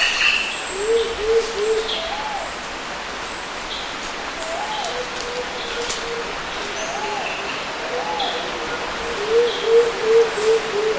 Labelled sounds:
Bay Coucal (Centropus celebensis)
- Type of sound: song